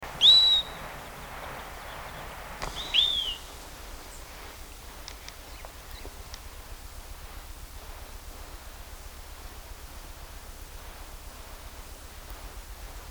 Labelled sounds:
Red-rumped Bush Tyrant (Cnemarchus erythropygius)
- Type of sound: call
- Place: Cuzco; Mantanay; not far from Urubamba, Peru
- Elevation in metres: 4100
- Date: 2003-10-30